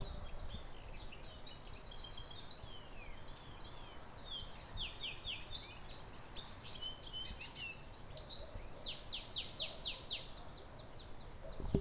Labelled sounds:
Atlantic Canary (Serinus canaria)
- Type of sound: song
- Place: Santo António, Portugal
- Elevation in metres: 20
- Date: 2023-03-31 19:58